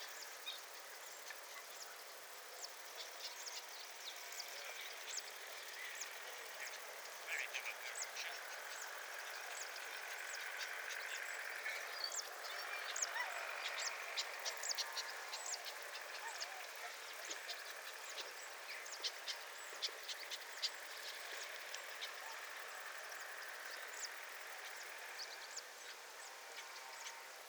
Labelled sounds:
Garden Warbler (Sylvia borin)
- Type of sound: call